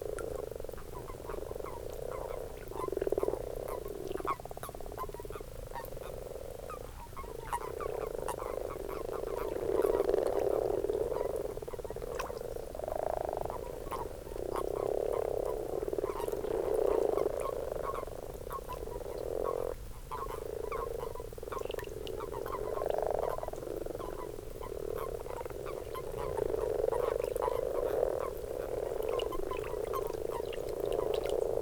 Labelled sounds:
Common Frog (Rana temporaria)
- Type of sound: advertisement call